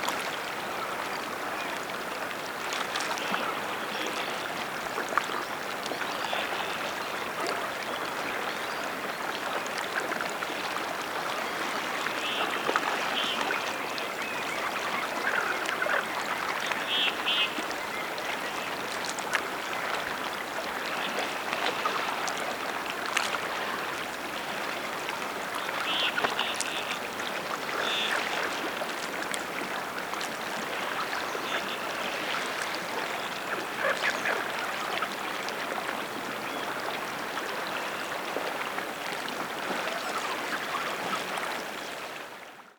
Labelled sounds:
Tufted Duck (Aythya fuligula)
- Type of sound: call